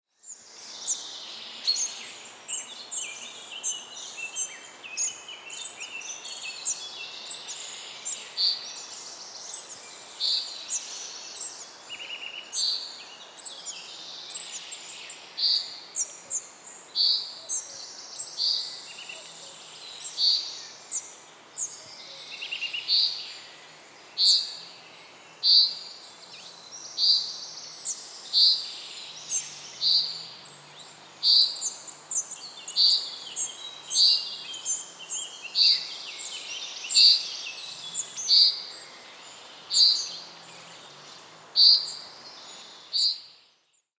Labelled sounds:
Spotted Flycatcher (Muscicapa striata)
- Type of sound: song
- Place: Naharkhoran trail, Gorgan, Golestan Province, Iran
- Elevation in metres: 650
- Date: 2022-04-26 07:30